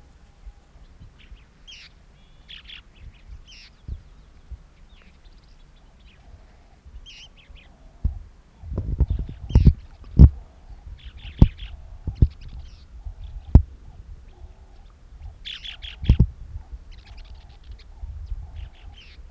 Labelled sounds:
South African Cliff Swallow (Petrochelidon spilodera)
- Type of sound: call